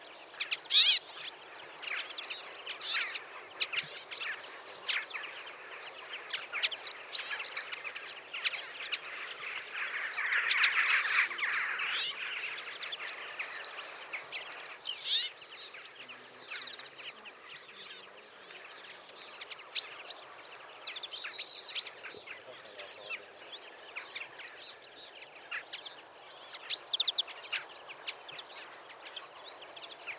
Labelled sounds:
Brambling (Fringilla montifringilla)
- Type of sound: flight call
- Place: Saint-Quentin-en-Tourmont, Somme, Hauts-de-France, France
- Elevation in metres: 10
- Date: 2020-10-17 07:30